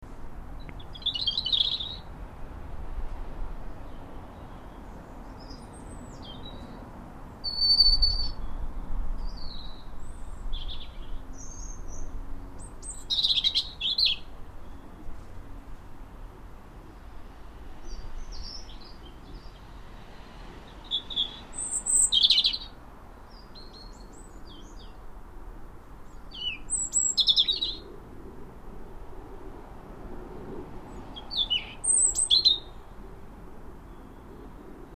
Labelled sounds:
European Robin (Erithacus rubecula)
- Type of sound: song
- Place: Old Marston, Oxford, United Kingdom
- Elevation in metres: 60
- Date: 2017-09-18 09:00
- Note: Recording of normal song of the same adult tame robin whose subdued song is in XC387256 and XC387257